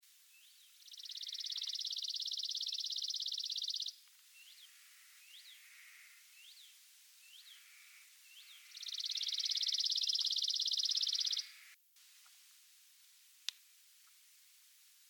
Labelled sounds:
Chipping Sparrow (Spizella passerina)
- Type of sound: song
- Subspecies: arizonae
- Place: Inyo Mountains, Inyo, California, United States
- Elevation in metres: 3100
- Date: 2000-06-16 08:10
- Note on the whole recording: two cuts combined; division obvious